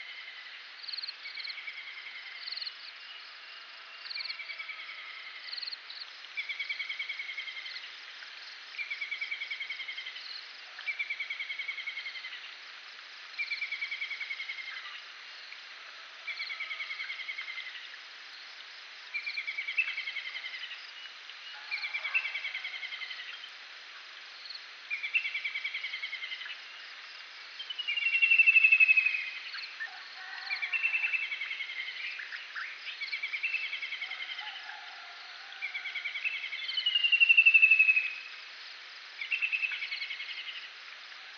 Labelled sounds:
White-throated Kingfisher (Halcyon smyrnensis)
- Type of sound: song